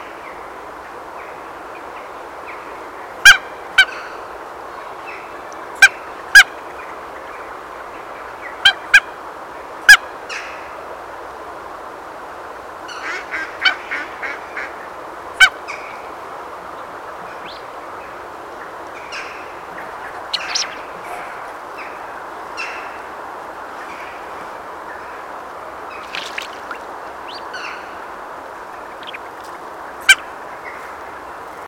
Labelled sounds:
Mandarin Duck (Aix galericulata)
- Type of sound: song